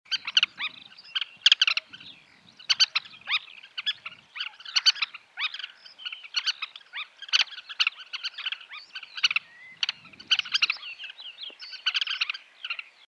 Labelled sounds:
Black-winged Pratincole (Glareola nordmanni)
- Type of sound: alarm call, call
- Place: Limanskiy rayon, Astrakhanskaya oblast', Russian Federation
- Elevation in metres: -20
- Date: 2004-05-31 11:00